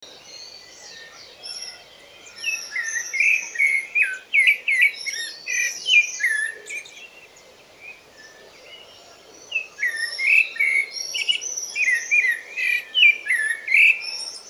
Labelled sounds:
Rufous-bellied Thrush (Turdus rufiventris)
- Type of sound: song
- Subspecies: rufiventris
- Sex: male
- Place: Pelotas, Pelotas, Rio Grande do Sul, Brazil
- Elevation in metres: 10
- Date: 2015-11-04 06:10